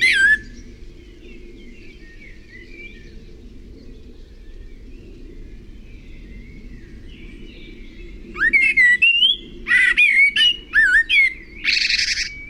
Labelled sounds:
Common Blackbird (Turdus merula)
- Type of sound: song